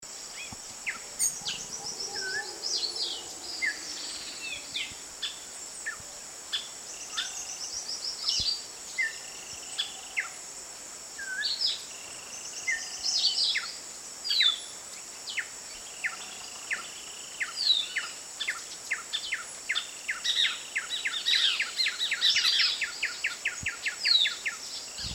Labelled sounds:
Black-striped Sparrow (Arremonops conirostris)
- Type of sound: song
- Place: Refigio Bartola, Rio San Juan, Nicaragua
- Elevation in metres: 90
- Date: 2014-07-30 06:00